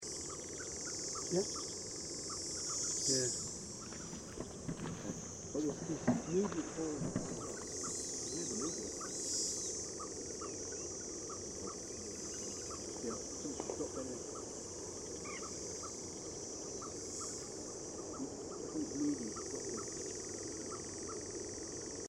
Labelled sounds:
Plain Nightjar (Caprimulgus inornatus)
- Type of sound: song
- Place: Al Arida, Jazan, Saudi Arabia
- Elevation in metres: 170
- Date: 2022-08-19 18:00